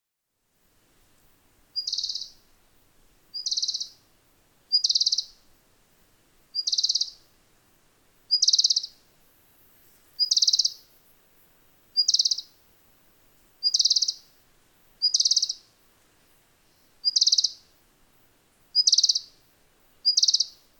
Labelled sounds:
Ultramarine Flycatcher (Ficedula superciliaris)